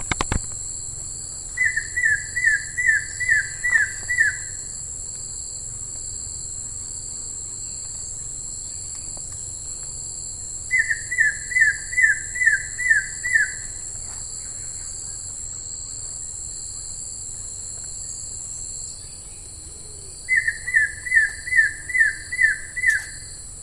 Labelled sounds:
Goeldi's Antbird (Percnostola goeldii)
- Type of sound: song
- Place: Reserva Inkaterra, Tambopata, Madre de Dios, Peru
- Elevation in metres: 190
- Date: 2012-11-30 08:00